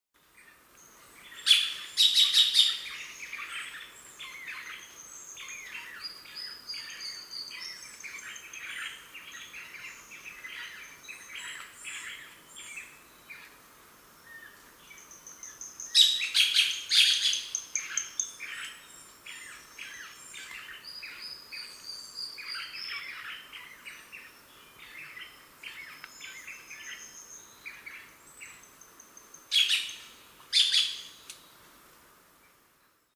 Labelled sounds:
Zeledon's Antbird (Percnostola zeledoni)
- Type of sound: calls, begging calls
- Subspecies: macrorhyncha
- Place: Esmeraldas: Río Negro Chico, S of Alto Tambo, Ecuador
- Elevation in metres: 1100